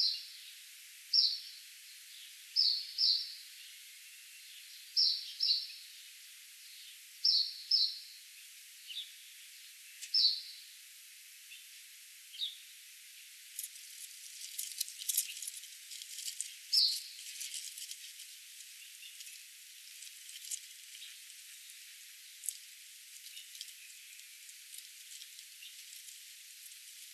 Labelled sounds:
House Sparrow (Passer domesticus)
- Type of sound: song